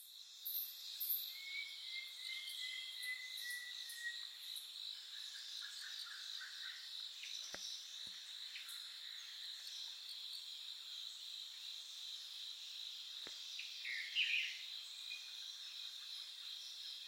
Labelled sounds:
Yellow Longbill (Macrosphenus flavicans)
- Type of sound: song
- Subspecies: flavicans
- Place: Forêt d'Ebogo, Nyong-et-So, Cameroon
- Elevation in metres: 650
- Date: 2015-10-18 09:30